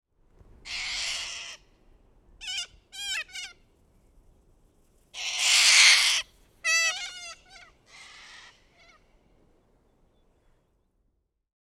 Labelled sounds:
Little Corella (Cacatua sanguinea)
- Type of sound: call
- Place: Paroo Darling National Park, New South Wales, Australia
- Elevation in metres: 120
- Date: 2021-10-02 08:00